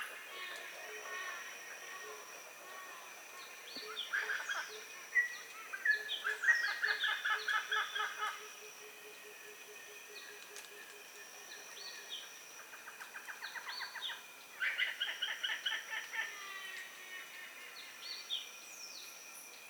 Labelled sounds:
Yellow-casqued Hornbill (Ceratogymna elata)